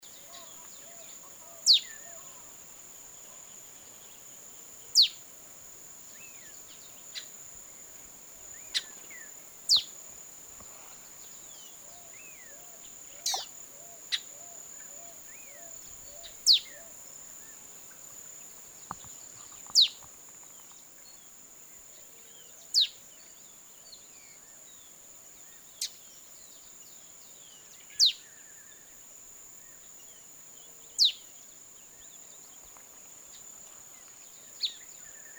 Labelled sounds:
Lined Seedeater (Sporophila lineola)
- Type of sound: call
- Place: Estancia Pajaro Blanco, Alejandra, San Javier, Santa Fe, Argentina
- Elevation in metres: 70
- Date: 2010-03-21 13:00